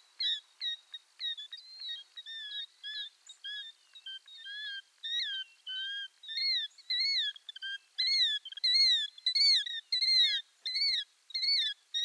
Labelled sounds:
Killdeer (Charadrius vociferus)
- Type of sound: call